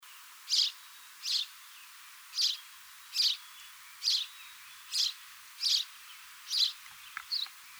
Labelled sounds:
House Sparrow (Passer domesticus)
- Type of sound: song
- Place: Bald Mountain Park, South RA, Oakland County, MI, United States
- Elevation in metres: 280
- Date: 2016-05-05 12:30